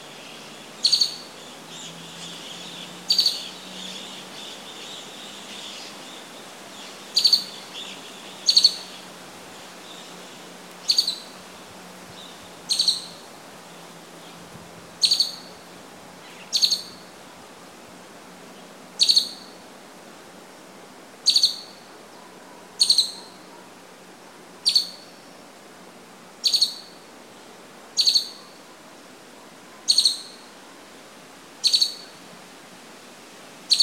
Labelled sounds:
Great-tailed Grackle (Quiscalus mexicanus)
- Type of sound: call
- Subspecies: peruvianus
- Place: Infiernillo, Ujarrás, Cartago, Costa Rica
- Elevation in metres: 1000
- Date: 2019-07-21 16:30